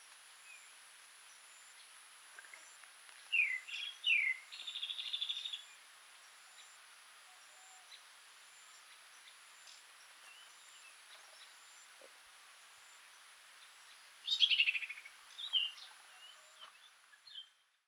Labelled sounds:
Common Iora (Aegithina tiphia)